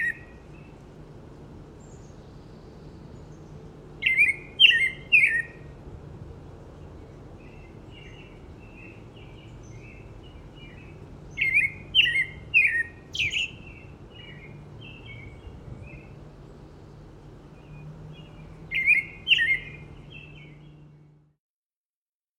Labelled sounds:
American Robin (Turdus migratorius)
- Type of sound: song